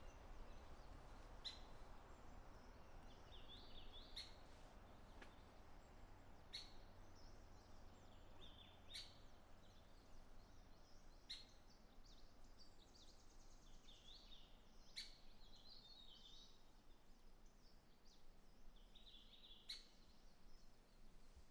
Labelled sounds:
Great Spotted Woodpecker (Dendrocopos major)
- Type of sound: call